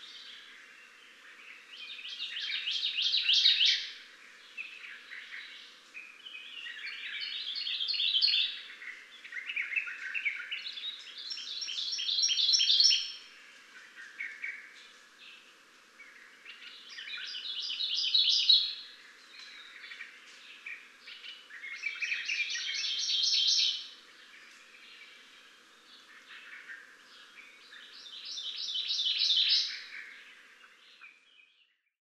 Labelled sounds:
Laura's Woodland Warbler (Phylloscopus laurae)
- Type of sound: song